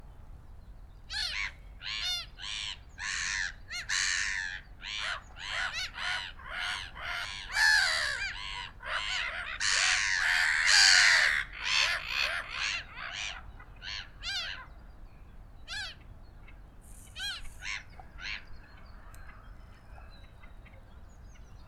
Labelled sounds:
Black-headed Gull (Chroicocephalus ridibundus)
- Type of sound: call
- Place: Dahme-Spreewald (near Berlin), Berlin, Germany
- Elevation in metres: 30
- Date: 2020-04-05 08:32